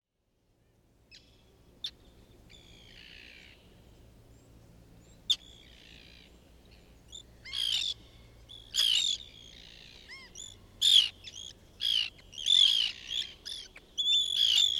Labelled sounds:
Arctic Tern (Sterna paradisaea)
- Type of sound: begging call, call, duet, flight call
- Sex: female, male
- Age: adult
- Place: Hällögern; Västerbotten, Sweden
- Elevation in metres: 0
- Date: 2022-07-09 16:00
- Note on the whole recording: Stereo recording with Clippy EM272's